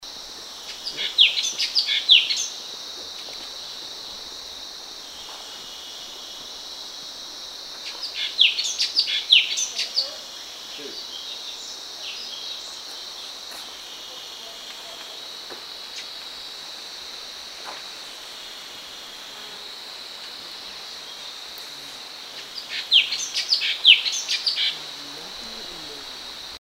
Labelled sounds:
Orange-bellied Leafbird (Chloropsis hardwickii)
- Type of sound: song
- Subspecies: hardwickii
- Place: Sengor, Bhutan
- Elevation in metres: 3000
- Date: 2012-11-13 14:00
- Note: Male singing